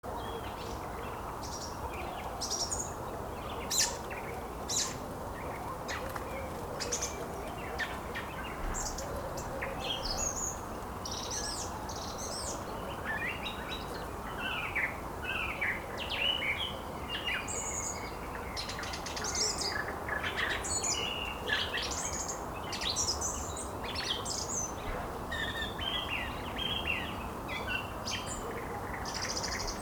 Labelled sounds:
Song Thrush (Turdus philomelos)
- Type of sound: song
- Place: Viktoriya, gorod Cheboksary, Chuvashia, Russian Federation
- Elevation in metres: 120
- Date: 2018-05-08 20:00